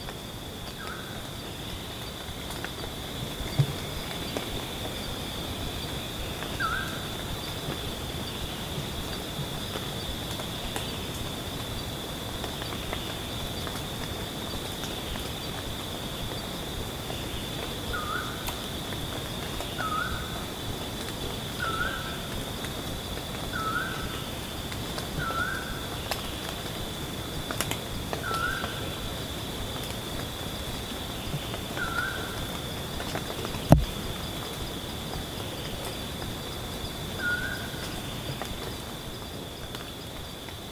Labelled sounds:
Short-tailed Nighthawk (Lurocalis semitorquatus)
- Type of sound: song
- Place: PP Urugua-i, Misiones, Argentina
- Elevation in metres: 320
- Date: 2018-12-02 05:30
- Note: Registro tomado en el sector de acampe de Uruzú minutos antes del amanecer